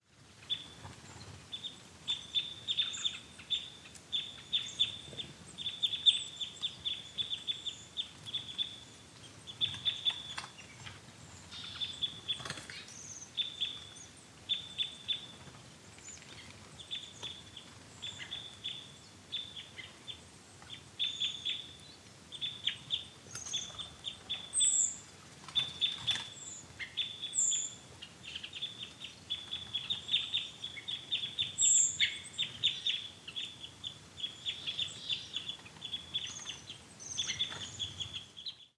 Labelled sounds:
Parrot Crossbill (Loxia pytyopsittacus)
- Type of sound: flight call
- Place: Styggrubba, Vilhelmina Municipality, Västerbottens län, Sweden
- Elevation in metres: 550
- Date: 2022-09-21 09:00